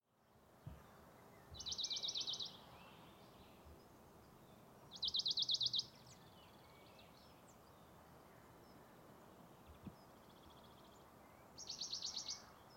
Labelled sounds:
Western Bonelli's Warbler (Phylloscopus bonelli)
- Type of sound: song
- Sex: male
- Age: adult
- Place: Soutelo de Aguiar (near Vila Pouca de Aguiar), Vila Pouca de Aguiar, Vila Real, Portugal
- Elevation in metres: 900
- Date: 2021-04-22 14:00